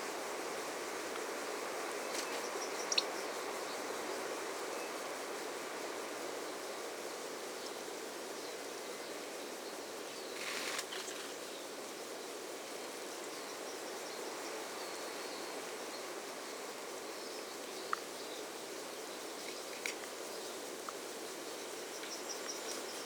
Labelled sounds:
Pine Bunting (Emberiza leucocephalos)
- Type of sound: call